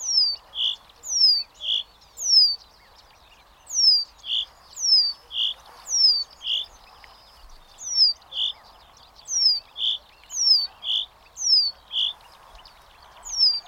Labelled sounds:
Blyth's Reed Warbler (Acrocephalus dumetorum)
- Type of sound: song